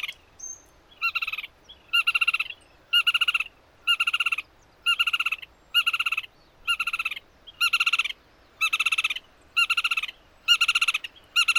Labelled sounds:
Tschudi's Tapaculo (Scytalopus acutirostris)
- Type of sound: song